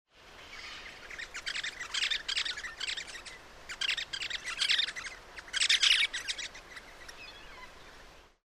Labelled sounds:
Crimson Rosella (Platycercus elegans)
- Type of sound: call
- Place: Dandenong Ranges National Park, Victoria, Australia
- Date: 2023-10-11 09:00